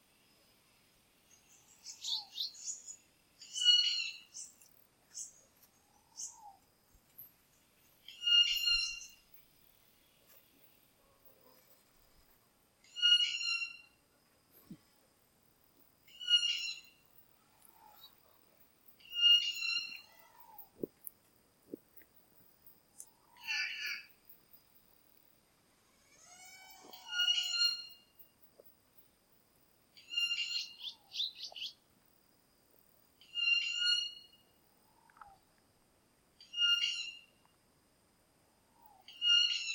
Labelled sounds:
Inca Jay (Cyanocorax yncas)